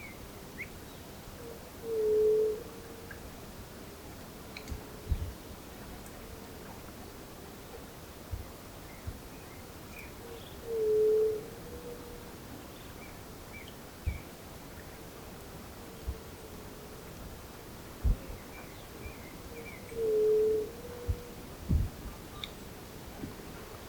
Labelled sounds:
White-tipped Dove (Leptotila verreauxi)
- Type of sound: song
- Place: Cesário Lange, Cesário Lange, São Paulo, Brazil
- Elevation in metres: 600
- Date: 2017-09-22 08:00